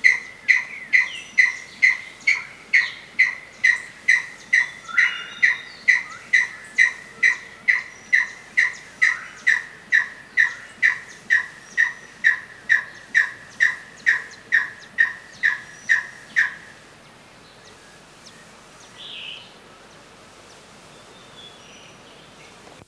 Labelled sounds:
Rufous-necked Wood Rail (Aramides axillaris)
- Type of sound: song